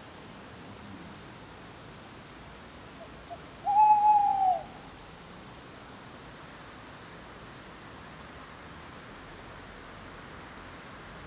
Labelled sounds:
Tawny Owl (Strix aluco)
- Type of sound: call